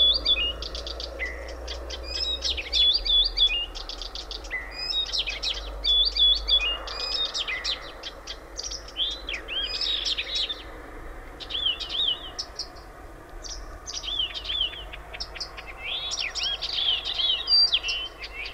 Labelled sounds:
Blyth's Reed Warbler (Acrocephalus dumetorum)